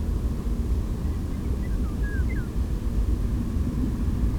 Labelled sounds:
Eurasian Golden Oriole (Oriolus oriolus)
- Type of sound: song
- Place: Leno, Provincia di Brescia, Lombardia, Italy
- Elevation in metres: 70
- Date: 2022-05-28 01:30
- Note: in the night